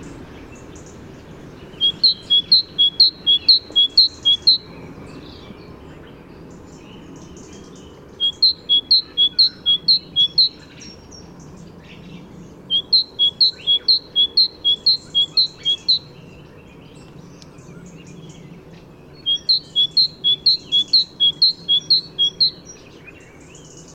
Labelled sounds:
Great Tit (Parus major)
- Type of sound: song